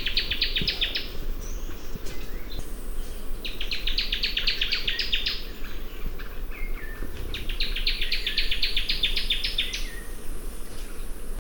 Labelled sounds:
Common Newtonia (Newtonia brunneicauda)
- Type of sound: song